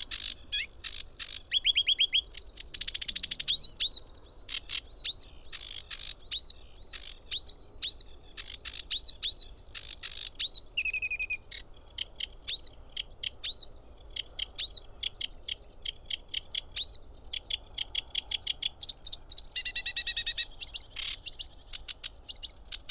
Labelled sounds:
Sedge Warbler (Acrocephalus schoenobaenus)
- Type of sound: song